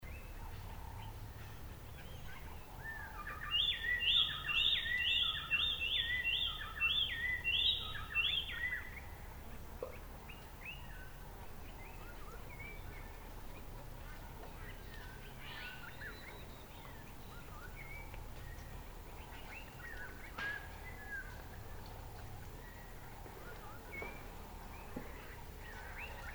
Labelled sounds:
Collared Palm Thrush (Cichladusa arquata)
- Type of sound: call, song
- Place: Mahove Tent Camp, Gonarezhou National Park, Zimbabwe
- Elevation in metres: 170
- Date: 2016-06-29 06:00
- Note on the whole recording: Combination of song from and growling calls